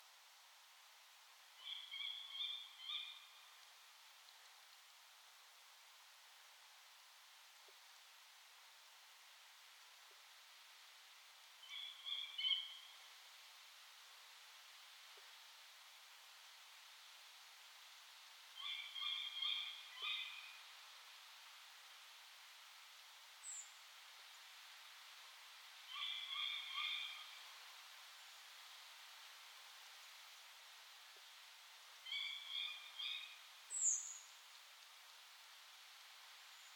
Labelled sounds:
Tawny Owl (Strix aluco)
- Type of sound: call
- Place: Tyresta, Tyresö, Södermanland, Sweden
- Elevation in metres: 70
- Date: 2019-10-20 18:18
- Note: Recorded: General observations: Old-growth mixed coniferous and deciduous forest (Tyresta National Park). Bird not seen. Other distinguishable species: Sound classification and rendering: NatureGuides, 2020, Birds of Western Palearctic, AppStore Recording equipment: Wildtronics Pro Mini Parabolic, Mini Stereo PIP Microphone, Zoom H5 Recorder